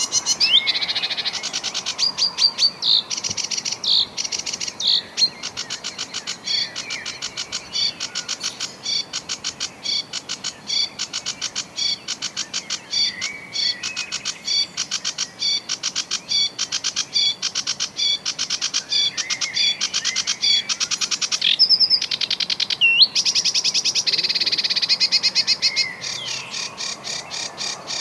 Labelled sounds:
Sedge Warbler (Acrocephalus schoenobaenus)
- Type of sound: song
- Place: Kuressaare, Saaremaa Parish, Saare maakond, Estonia
- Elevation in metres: 2
- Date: 2020-06-24 02:57
- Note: In few different locations somewhere in veins. In one place I saw someone flying up and then down. Maybe some kind of fighting